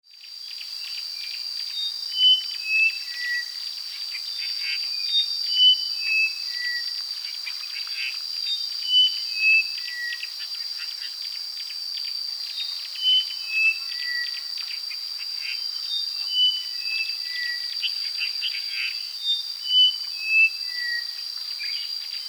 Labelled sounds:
Brown-throated Wattle-eye (Platysteira cyanea)
- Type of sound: call, song
- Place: Burongo Forest, Murchinson's falls National Park, Uganda
- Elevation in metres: 850
- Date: 2015-03-12 13:24